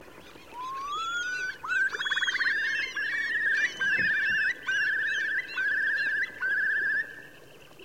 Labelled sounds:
Eurasian Curlew (Numenius arquata)
- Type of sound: call
- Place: Mjelde, Tromsø, Norway
- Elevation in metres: 2
- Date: 2012-04-14 05:30
- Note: Telinga stereo H4n